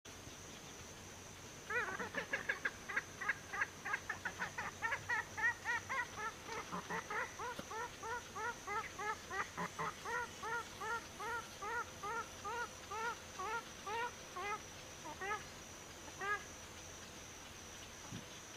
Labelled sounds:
Western Swamphen (Porphyrio porphyrio)
- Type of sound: call
- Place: brazo del este, sevilla, andalucía, Spain
- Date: 2016-08-13